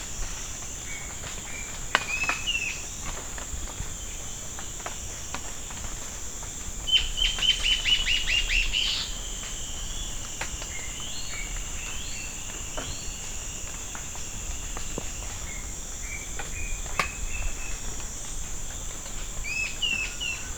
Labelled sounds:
Peruvian Warbling Antbird (Hypocnemis peruviana)
- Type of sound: song